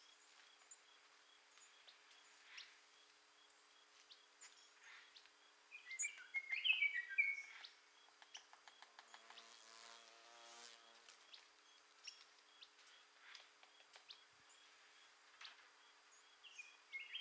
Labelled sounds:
Scott's Oriole (Icterus parisorum)
- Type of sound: song